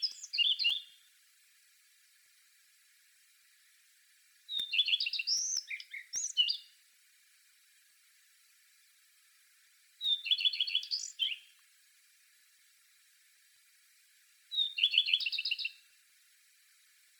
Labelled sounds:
Common Redstart (Phoenicurus phoenicurus)
- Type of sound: song